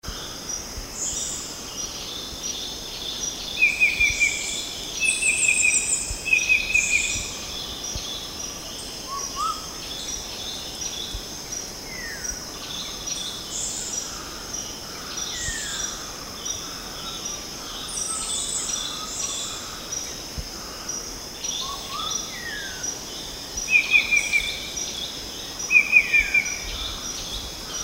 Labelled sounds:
Banded Bay Cuckoo (Cacomantis sonneratii)
- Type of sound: song
- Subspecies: fasciolatus
- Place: Borneo Rainforest Lodge, Danum Valley, Sabah, Borneo, Malaysia
- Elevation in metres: 100
- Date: 2009-08-10